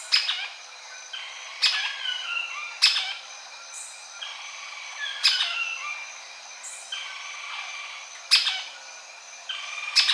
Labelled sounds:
Olive-backed Foliage-gleaner (Automolus infuscatus)
- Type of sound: song